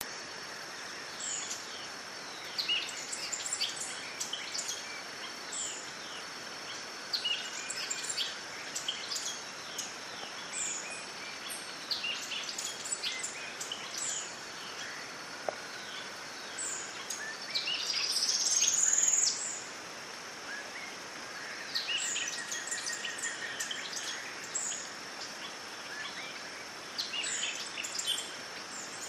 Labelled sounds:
Green-chinned Euphonia (Euphonia chalybea)
- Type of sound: song
- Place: Cotiporã, Rio Grande do Sul, Brazil
- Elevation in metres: 600
- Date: 2013-02-24 16:30